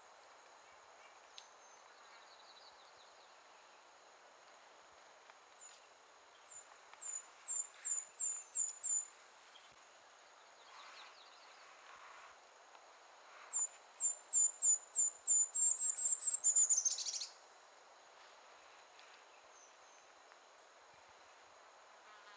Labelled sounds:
Golden-crowned Kinglet (Regulus satrapa)